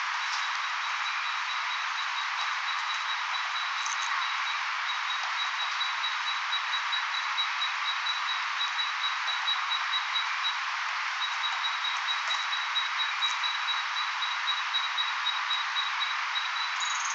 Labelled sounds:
Sharpe's Akalat (Sheppardia sharpei)
- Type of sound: call
- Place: Vikongwa camp and general area, Ndundulu, Udzungwa Mts, Tanzania
- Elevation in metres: 1400
- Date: 2018-11-01 11:22
- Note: Volume increase and high pass filter as well as aggressive low pass filter applied using Audacity